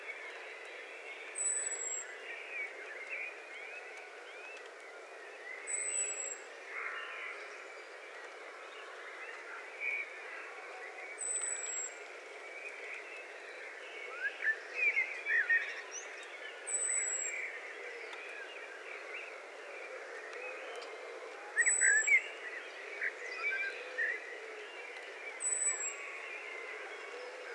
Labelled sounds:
Common Blackbird (Turdus merula)
- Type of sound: call
- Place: Feuguerolles-Bully (Feuguerolles bourg), Calvados, Normandie, France
- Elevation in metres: 60
- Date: 2024-03-17 06:29